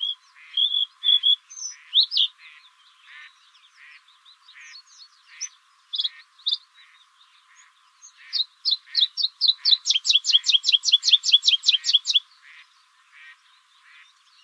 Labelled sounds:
Bluethroat (Luscinia svecica)
- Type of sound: song